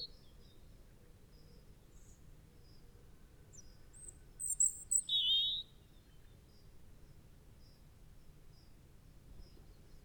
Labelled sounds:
European Robin (Erithacus rubecula)
- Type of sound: song